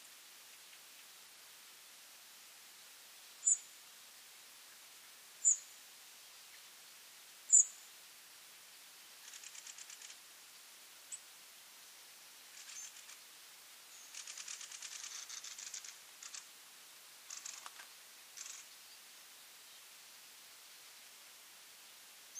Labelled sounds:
Mistle Thrush (Turdus viscivorus)